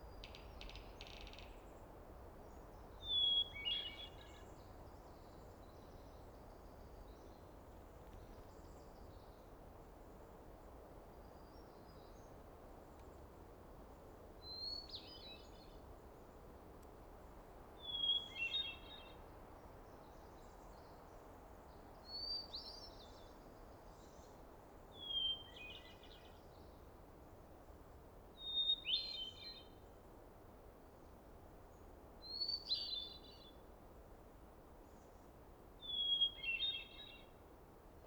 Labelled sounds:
Hermit Thrush (Catharus guttatus)
- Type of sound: song